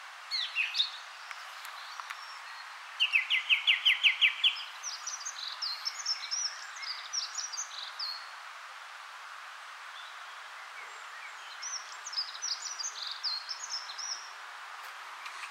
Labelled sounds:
Song Thrush (Turdus philomelos)
- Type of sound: song